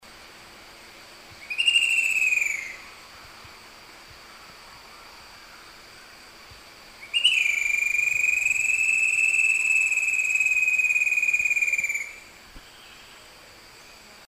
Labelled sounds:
Yellow-billed Kingfisher (Syma torotoro)
- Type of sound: call
- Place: nr Kwatu Lodge, Elevala River, Papua New Guinea
- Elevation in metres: 150
- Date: 2009-08-17 11:30